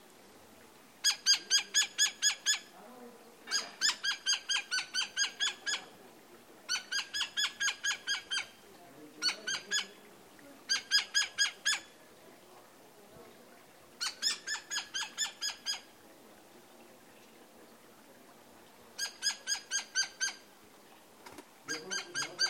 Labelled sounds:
Gila Woodpecker (Melanerpes uropygialis)
- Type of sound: call
- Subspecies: uropygialis
- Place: El Pedregal Nature Lodge, Álamos, Sonora, Mexico
- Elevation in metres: 420
- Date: 2013-12-13 15:45
- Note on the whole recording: Calling from a columnar cactus, possibly with a nest cavity, in a garden. Human voices audible through most of the clip. Bird was possibly agitated by the presence of people